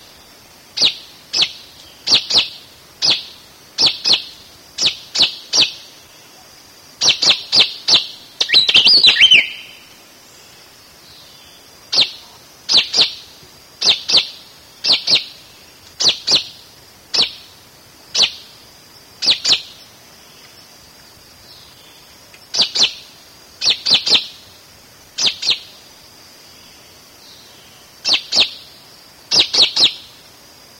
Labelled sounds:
Russet-capped Tesia (Tesia everetti)
- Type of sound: song